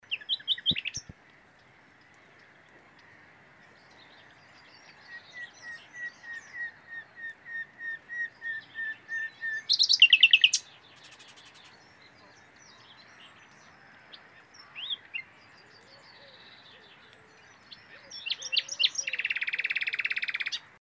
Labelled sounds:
Common Nightingale (Luscinia megarhynchos)
- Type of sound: song
- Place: Medway, England, United Kingdom
- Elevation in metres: 0
- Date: 2015-05-03 10:00